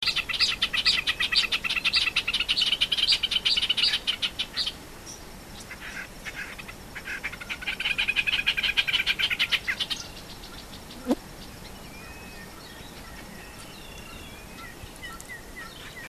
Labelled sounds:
Northern Brownbul (Phyllastrephus strepitans)
- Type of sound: call
- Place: Muska Lodge, Turmi, S. Omo, Ethiopia
- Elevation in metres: 921
- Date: 2010-02-12